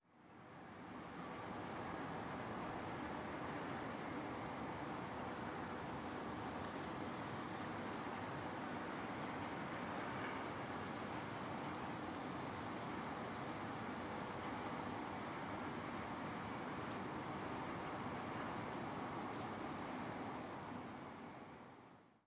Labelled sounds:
Hawfinch (Coccothraustes coccothraustes)
- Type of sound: call, flight call
- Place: Stockholm, Stockholm Municipality, Stockholms län, Sweden
- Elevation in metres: 40
- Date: 2021-04-24 06:30
- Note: Passive recording, early morning after NocMig session